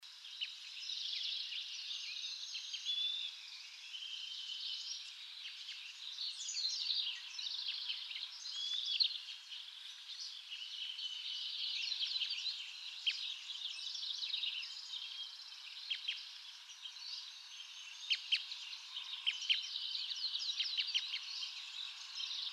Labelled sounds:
Cassia Crossbill (Loxia sinesciuris)
- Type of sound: call
- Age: adult
- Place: Lower Penstemon CG, South Hills, Idaho, United States
- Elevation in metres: 2000
- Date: 2018-06-13 05:19